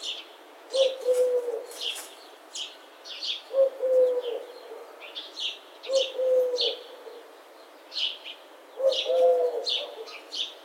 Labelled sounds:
Eurasian Collared Dove (Streptopelia decaocto)
- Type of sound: call